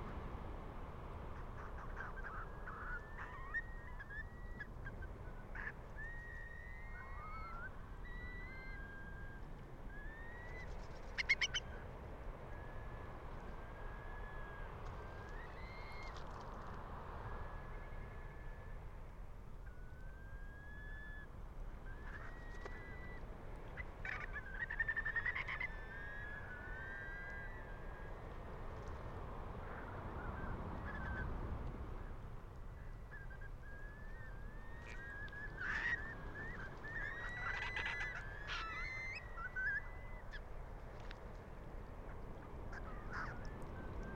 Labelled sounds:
Eurasian Whimbrel (Numenius phaeopus)
- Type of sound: call